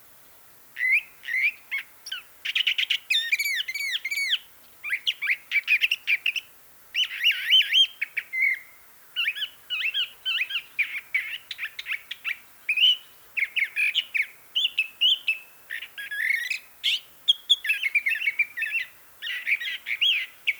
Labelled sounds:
Curve-billed Thrasher (Toxostoma curvirostre)
- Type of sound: song